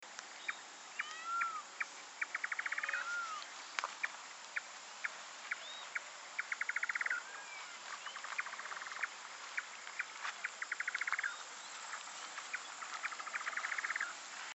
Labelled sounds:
Indian Nightjar (Caprimulgus asiaticus)
- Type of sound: call
- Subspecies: asiaticus
- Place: Vajdi, Rajkot, Gujarat, India
- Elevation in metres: 130
- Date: 2018-08-20 19:30